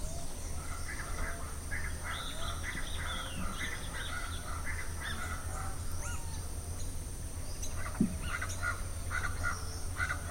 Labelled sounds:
Buff-browed Chachalaca (Ortalis superciliaris)
- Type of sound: song
- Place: Campos de Bragança, Para, Brazil
- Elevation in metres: 10
- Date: 2013-10-07 06:30
- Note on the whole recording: in secondary forest